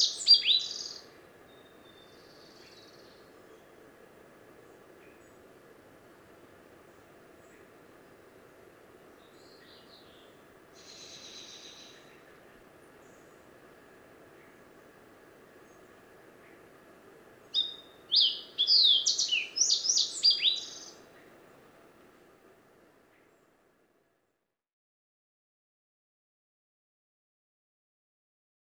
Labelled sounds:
Sooty Fox Sparrow (Passerella unalaschcensis)
- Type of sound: song